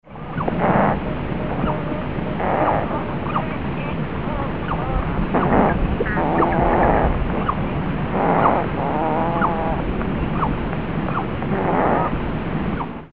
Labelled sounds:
White-tufted Grebe (Rollandia rolland)
- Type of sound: de Mayo, Buenos Aires ? song
- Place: Argentina La Verdosa, Argentina
- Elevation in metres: 25
- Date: 2001-10-20